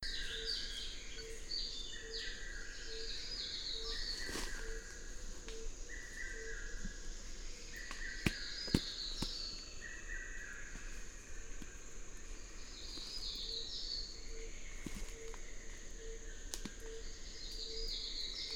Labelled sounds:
Hairy-breasted Barbet (Tricholaema hirsuta)
- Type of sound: song
- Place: Kibale, Kamwenge, Western Region, Uganda
- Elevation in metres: 1300
- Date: 2020-03-11 10:00